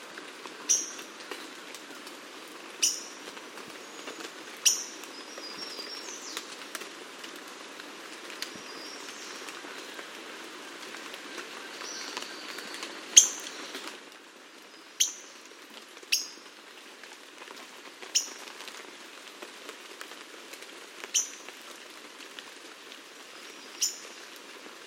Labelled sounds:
Rufous-breasted Leaftosser (Sclerurus scansor)
- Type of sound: call
- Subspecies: cearensis
- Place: Hotel Remanso, Guaramiranga, Brazil
- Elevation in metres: 800
- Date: 2017-03-08 07:00